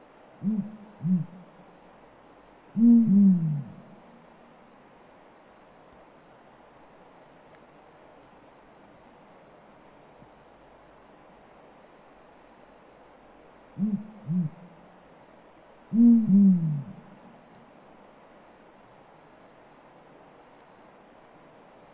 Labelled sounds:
Blakiston's Fish Owl (Bubo blakistoni)
- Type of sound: duet